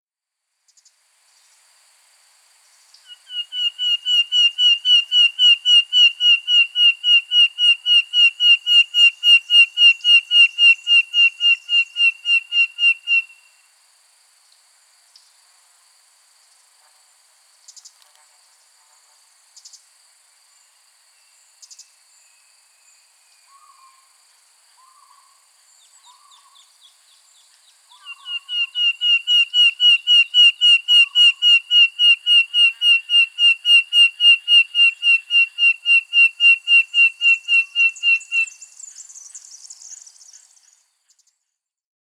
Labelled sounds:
Common Cicadabird (Edolisoma tenuirostre)
- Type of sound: song
- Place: Julatten, Mareeba Shire, Queensland, Australia
- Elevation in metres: 460
- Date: 2020-01-15 18:00